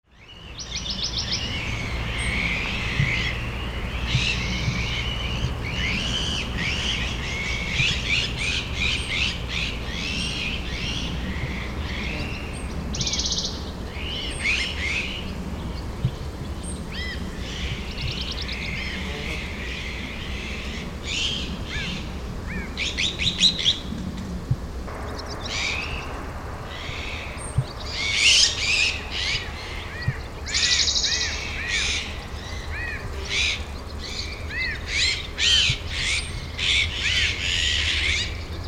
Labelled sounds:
Iberian Magpie (Cyanopica cooki)
- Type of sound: call
- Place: Camping Urbión, Abejar, Soria, Castilla y León, Spain
- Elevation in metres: 1100
- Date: 2020-07-21 11:00
- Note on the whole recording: Contact calls of a flock